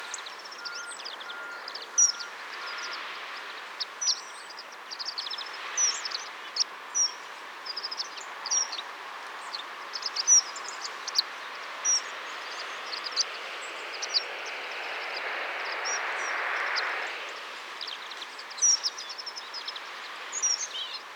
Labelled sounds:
White Wagtail (Motacilla alba)
- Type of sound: call, flight call, raspy call
- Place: Lège-Cap-Ferret, Gironde, Nouvelle-Aquitaine, France
- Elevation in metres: 10
- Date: 2019-10-21 09:00